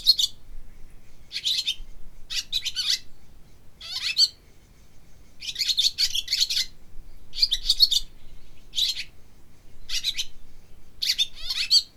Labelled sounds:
Barn Swallow (Hirundo rustica)
- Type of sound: call